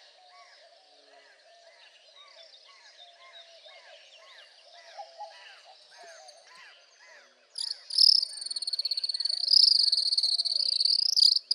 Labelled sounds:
Tropical Kingbird (Tyrannus melancholicus)
- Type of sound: call